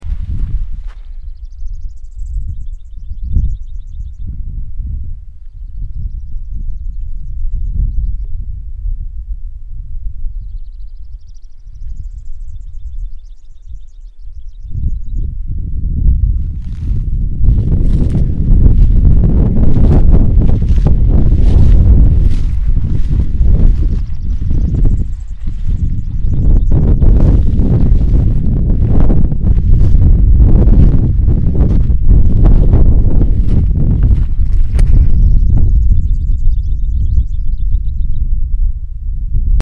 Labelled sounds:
Pampas Pipit (Anthus chacoensis)
- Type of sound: song
- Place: Estancia La Salamandra (Bajos Submeridionales), Santa Fe, Argentina
- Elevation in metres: 60
- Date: 2018-09-12 10:00